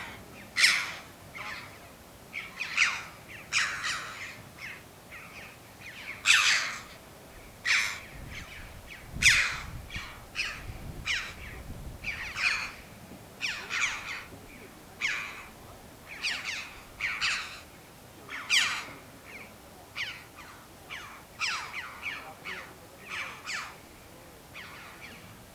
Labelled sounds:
Red-billed Chough (Pyrrhocorax pyrrhocorax)
- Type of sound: flight call